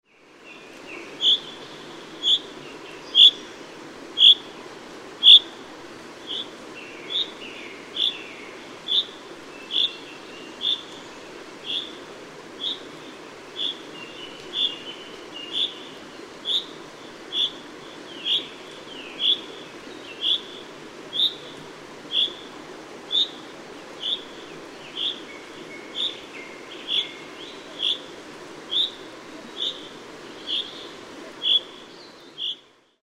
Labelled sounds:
Common Chaffinch (Fringilla coelebs)
- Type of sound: call
- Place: Germany Stellwand, Oberammergau, Upper Bavaria, Bavaria, Germany
- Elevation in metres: 1000
- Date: 2013-05-03 06:11